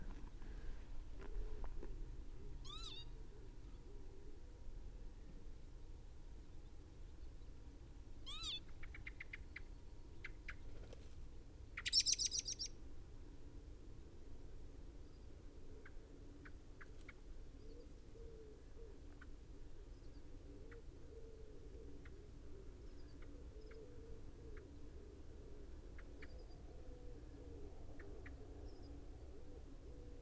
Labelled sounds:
Northern Lapwing (Vanellus vanellus)
- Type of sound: call, flight call
- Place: Ryedale District (near Helperthorpe), North Yorkshire, England, United Kingdom
- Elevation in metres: 80
- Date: 2020-08-23 07:08
- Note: Lapwing call ... dpa 4060s in parabolic to MixPre3 ... not edited ... background noise